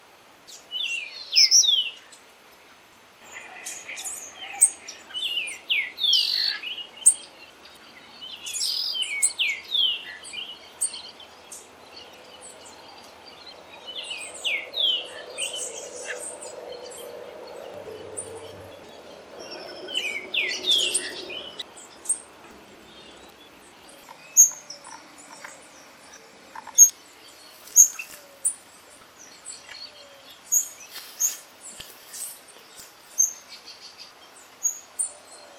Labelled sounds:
Green-winged Saltator (Saltator similis)
- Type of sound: call, song
- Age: adult
- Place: Cristianópolis, Fazenda Marco Polo - Goiás, Brazil
- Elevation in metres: 800
- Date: 2022-07-09 7:14